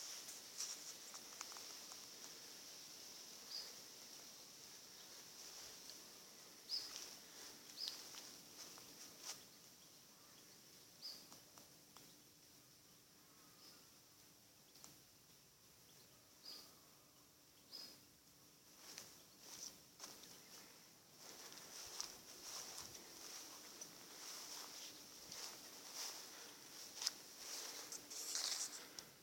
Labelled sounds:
Common Chiffchaff (Phylloscopus collybita)
- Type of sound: call